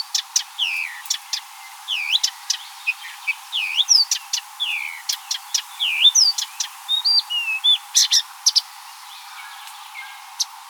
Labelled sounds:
Blyth's Reed Warbler (Acrocephalus dumetorum)
- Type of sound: song